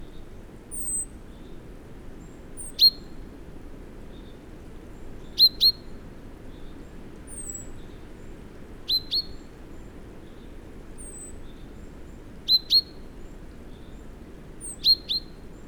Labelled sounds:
Common Chaffinch (Fringilla coelebs)
- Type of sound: call
- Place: Dervaig, Argyll and Bute, Scotland, United Kingdom
- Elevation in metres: 0
- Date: 2013-04-18 15:16
- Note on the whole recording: Chaffinch call ... not filtered ... parabolic ... v.windy